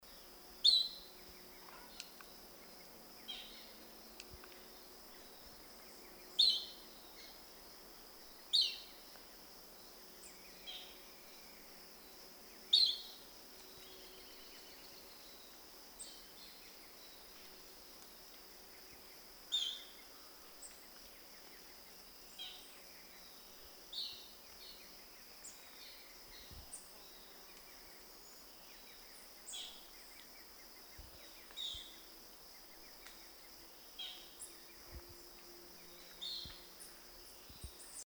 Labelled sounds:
Kinglet Manakin (Machaeropterus regulus)
- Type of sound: call
- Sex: female, male
- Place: União Biological Reserve, Casimiro de Abreu / Rio das Ostras, Rio de Janeiro, Brazil
- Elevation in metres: 50
- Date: 2014-07-06 08:55
- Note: In the foreground the call of the female is heard and in the background the male responds. This call of the female is very different from the voice of the male